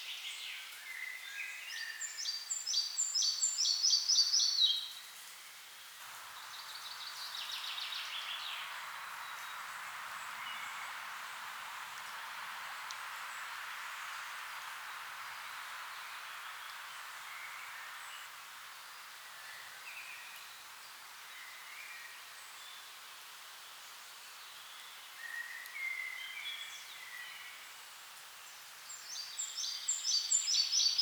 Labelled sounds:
Red-breasted Flycatcher (Ficedula parva)
- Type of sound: song